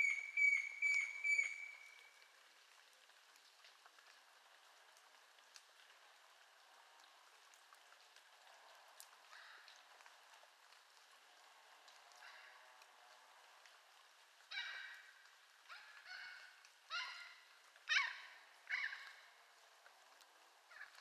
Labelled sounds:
Eared Quetzal (Euptilotis neoxenus)
- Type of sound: song